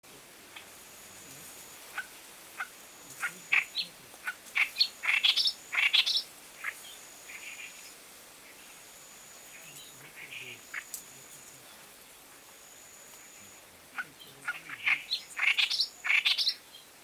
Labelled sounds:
Clamorous Reed Warbler (Acrocephalus stentoreus)
- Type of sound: song
- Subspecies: brunnescens
- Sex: male
- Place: Jizzakh District, Jizzakh Province, Uzbekistan
- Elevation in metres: 300
- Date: 2014-05-07 06:00